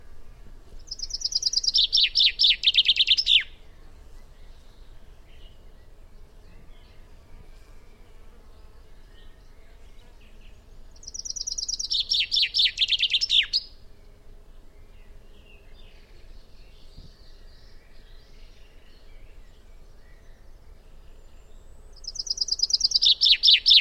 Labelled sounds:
Common Chaffinch (Fringilla coelebs)
- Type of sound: human voice, song
- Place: foret de campousy Trévillach, Pyrénées-Orientales, Occitanie, France
- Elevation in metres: 650
- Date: 2017-05-27 10:30